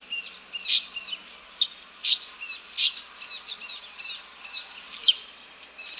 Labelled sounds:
Screaming Cowbird (Molothrus rufoaxillaris)
- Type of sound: song
- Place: Doutor Pedrinho, Santa Catarina, Brazil
- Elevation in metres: 500
- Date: 2012-07-22 09:24